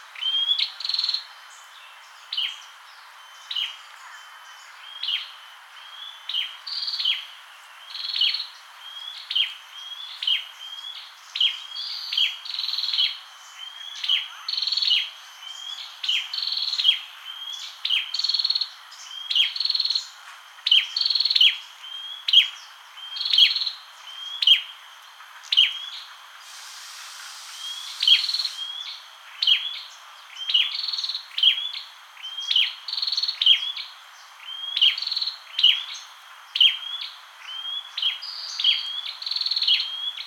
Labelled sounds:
Ashy Tailorbird (Orthotomus ruficeps)
- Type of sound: song